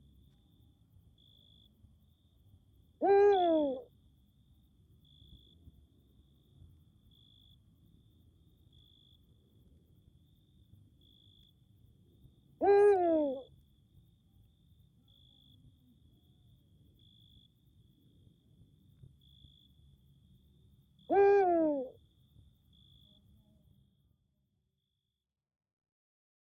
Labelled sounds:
Eurasian Eagle-Owl (Bubo bubo)
- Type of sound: song